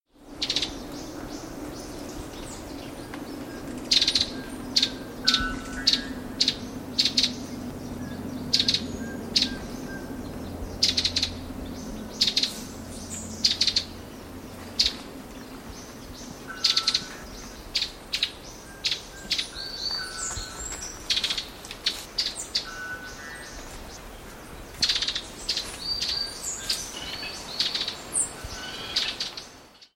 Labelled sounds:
Coraya Wren (Pheugopedius coraya)
- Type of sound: call
- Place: La Escalera, Bolívar, Venezuela
- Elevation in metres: 1400
- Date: 2015-02-01 00:00
- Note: TEPUIS